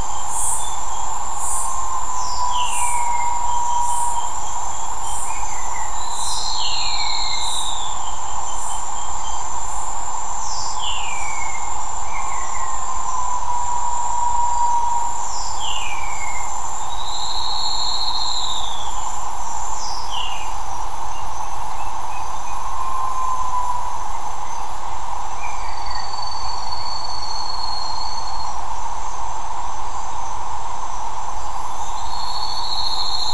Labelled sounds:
Black Tinamou (Tinamus osgoodi)